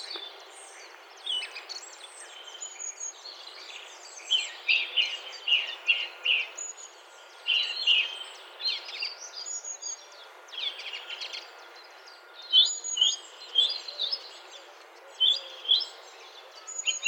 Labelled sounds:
Song Thrush (Turdus philomelos)
- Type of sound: song